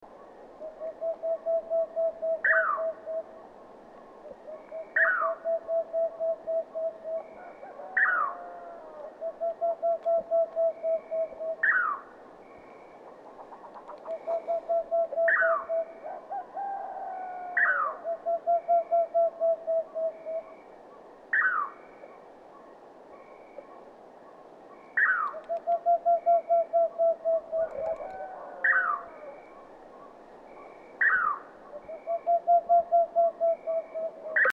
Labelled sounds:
Whiskered Screech Owl (Megascops trichopsis)
- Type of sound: song
- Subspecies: trichopsis
- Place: NE slope Volcan de Fuego, Jalisco, Mexico
- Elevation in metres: 2000
- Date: 2015-04-06 05:50